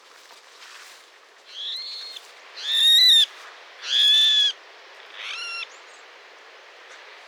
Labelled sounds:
Water Rail (Rallus aquaticus)
- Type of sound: call, song
- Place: Île-de-Sein, Finistère, Bretagne, France
- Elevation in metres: 0
- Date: 2021-09-24 08:30